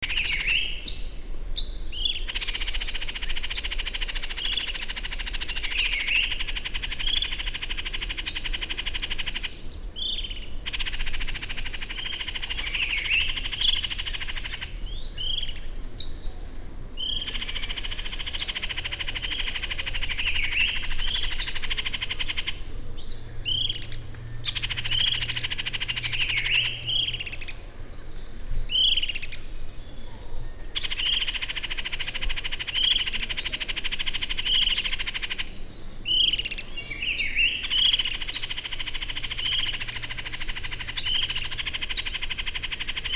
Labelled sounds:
Red-crowned Woodpecker (Melanerpes rubricapillus)
- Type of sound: call
- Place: Henri Pittier National Park, Mario Briceno Iragorry, Aragua, Venezuela
- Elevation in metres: 1200
- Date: 2009-02-11 10:00